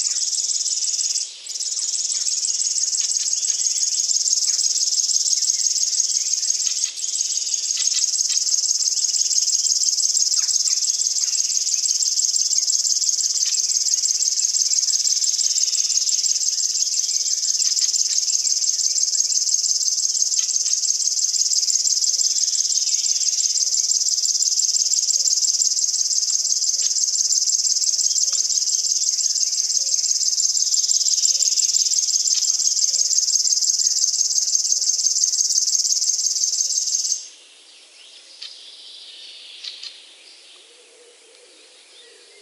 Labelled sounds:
River Warbler (Locustella fluviatilis)
- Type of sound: song